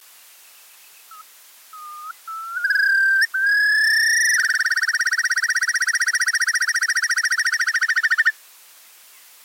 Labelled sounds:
Eurasian Whimbrel (Numenius phaeopus)
- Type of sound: call
- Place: Slettnes wetland, Karlsøy, Troms, Norway
- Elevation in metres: 20
- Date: 2019-05-18 09:00